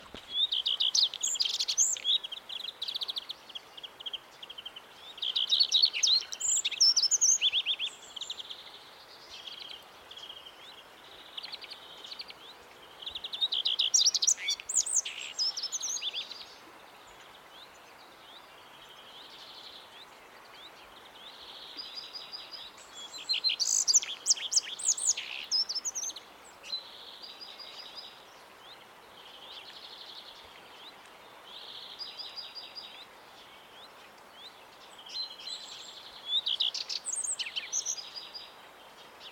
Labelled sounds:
Common Redstart (Phoenicurus phoenicurus)
- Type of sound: song
- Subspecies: phoenicurus
- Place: Frank Bracklow, s Fliessehüsli (near Riehen), Basel-Stadt, Basel-Stadt, Switzerland
- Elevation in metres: 280
- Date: 2022-05-02 07:37